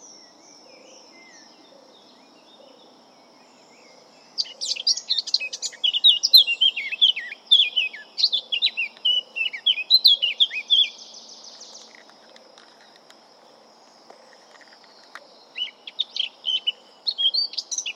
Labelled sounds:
Eurasian Blackcap (Sylvia atricapilla)
- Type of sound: song